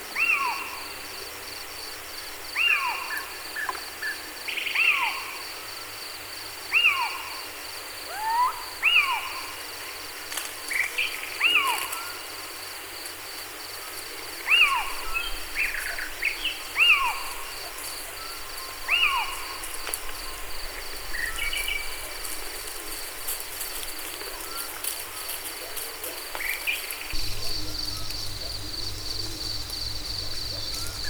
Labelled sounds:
Eurasian Scops Owl (Otus scops)
- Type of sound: song